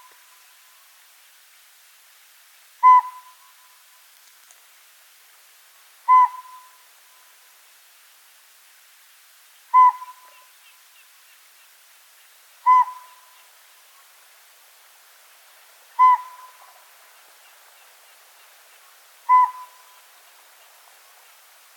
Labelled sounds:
Northern Pygmy Owl (Glaucidium californicum)
- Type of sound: call